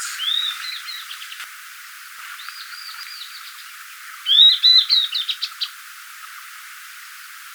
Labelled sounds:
Chestnut-capped Babbler (Timalia pileata)
- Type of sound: song
- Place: Roing grassland, Arunachal Pradesh, India
- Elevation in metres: 190
- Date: 2024-02-06 09:00